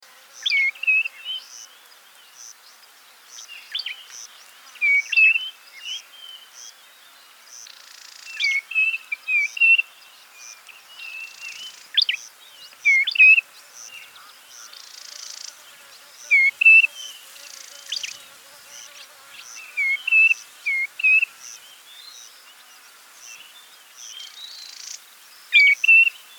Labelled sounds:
Rufous-naped Lark (Mirafra africana)
- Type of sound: song
- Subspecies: athi
- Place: PDs Patch, W of Arusha, Arusha Region, Tanzania
- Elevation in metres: 1400
- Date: 2017-11-07 09:00